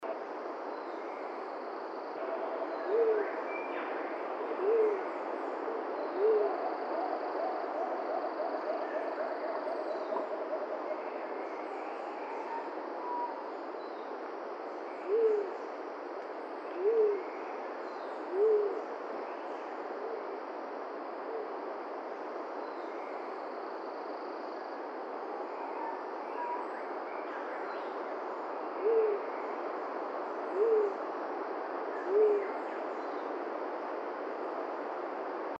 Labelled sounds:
Black-chinned Fruit Dove (Ptilinopus leclancheri)
- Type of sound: song
- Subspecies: leclancheri
- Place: Nug-As Forest, Alcoy, Cebu, Central Visayas, Philippines
- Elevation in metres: 750
- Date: 2020-03-03 08:26